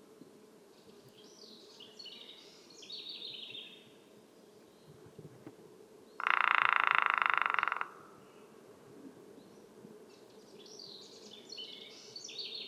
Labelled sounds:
Hairy Woodpecker (Leuconotopicus villosus)
- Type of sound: drumming